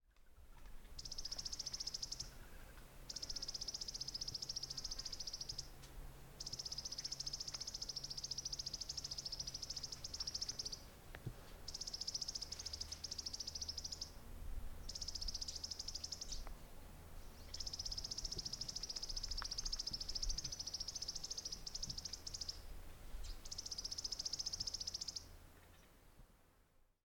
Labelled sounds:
Delicate Prinia (Prinia lepida)
- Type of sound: call
- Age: adult
- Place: Nahwa-Al Sadah Picnic Point, Oman
- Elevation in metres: 140
- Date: 2021-10-30 08:00
- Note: Tittering call, given from stems of wadi grass; then stopped and flew across wadi to join mate